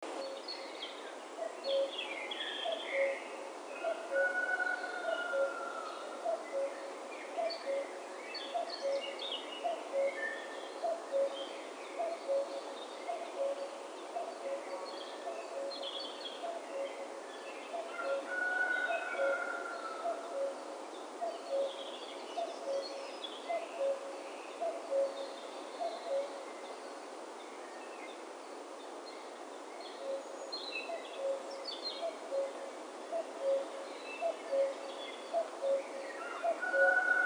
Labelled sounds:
Common Cuckoo (Cuculus canorus)
- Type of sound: song
- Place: Augsburg, Hugenotten Weg -7brusta.nihol, Germany
- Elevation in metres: 500
- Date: 2016-06-03 10:30
- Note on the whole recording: "3 cuts-same time-same place" -- in mixed forest -- sound was trapped -{habi II}